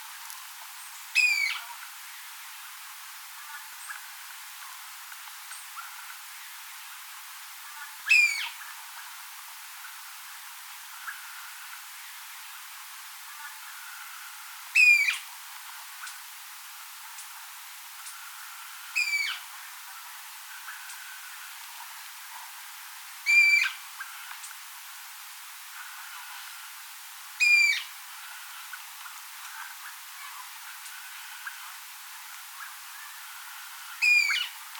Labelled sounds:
Narrow-billed Woodcreeper (Lepidocolaptes angustirostris)
- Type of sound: call
- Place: Parque Nacional El Palmar, Departamento Colón, Entre Ríos, Argentina
- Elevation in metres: 30
- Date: 2023-07-18 18:30